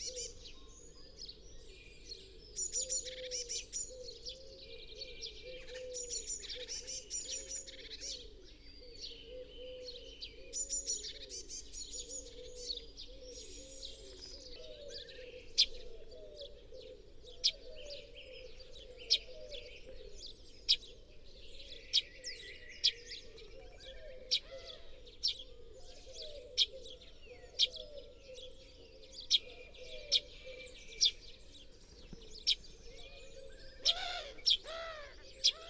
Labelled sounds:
Eurasian Blue Tit (Cyanistes caeruleus)
- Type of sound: song